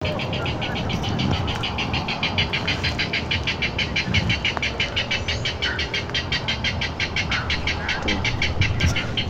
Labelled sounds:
Mangrove Rail (Rallus longirostris)
- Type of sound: call
- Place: Mariño (near Porlamar), Mariño Municipality, Nueva Esparta, Nueva Esparta, Venezuela
- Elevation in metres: 0
- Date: 2023-04-02 17:00